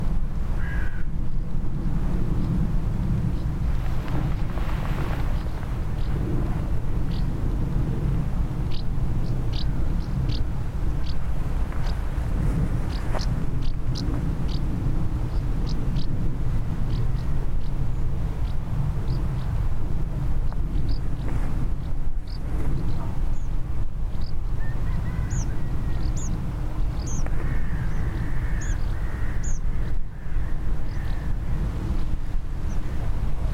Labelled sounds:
Common House Martin (Delichon urbicum)
- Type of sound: flight call
- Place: Fléron, Liège, Wallonie, Belgium
- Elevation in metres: 200
- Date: 2022-08-26 10:00